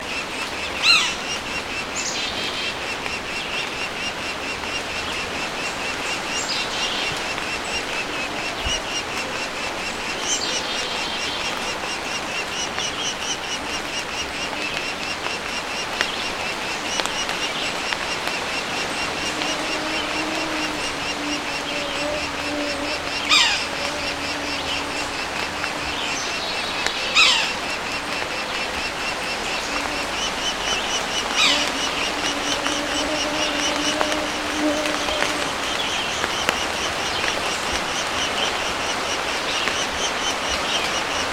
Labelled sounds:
Yellow-bellied Sapsucker (Sphyrapicus varius)
- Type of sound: begging call, call
- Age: juvenile
- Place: Torsey Pond Nature Preserve, Readfield, Kennebec County, Maine, United States
- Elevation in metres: 100
- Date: 2016-06-16 11:04
- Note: Calls from an adult and begging calls from a chick in a nest hole. Recorded in a wet, mixed northern hardwood forest shortly after light rain. Equipment: Sony PCM-M10 and a Sennheiser ME67. Edits to the file: trimmed and normalized to -3 dB